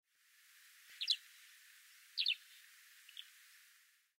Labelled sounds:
Eurasian Skylark (Alauda arvensis)
- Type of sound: call
- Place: Waalsdorpervlakte, Meijendel, Wassenaar, ZH, Netherlands
- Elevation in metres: 2
- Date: 2013-10-16 10:40
- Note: Single migrating bird